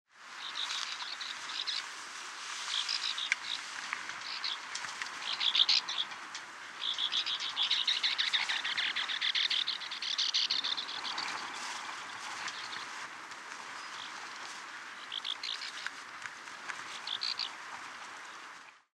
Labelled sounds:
Short-billed Miner (Geositta antarctica)
- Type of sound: call, song
- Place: Bahía Inutil, XII Región, Chile
- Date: 2018-12-11 17:00